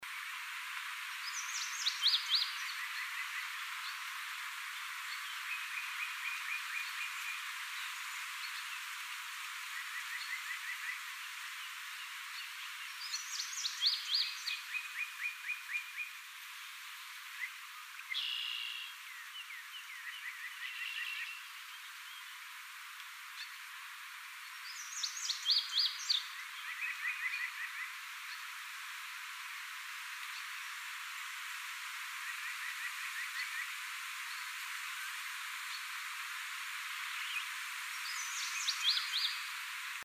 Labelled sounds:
Indigo Bunting (Passerina cyanea)
- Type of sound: song
- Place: Bear Creek, Oakland County, Michigan, United States
- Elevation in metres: 300
- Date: 2016-05-28 10:00
- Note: Recorded with an iPhone